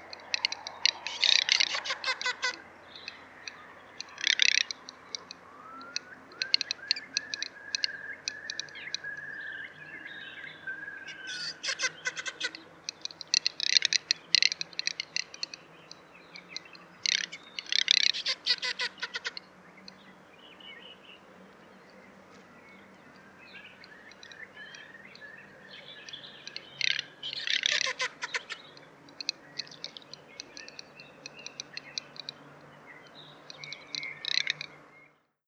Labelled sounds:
Garganey (Spatula querquedula)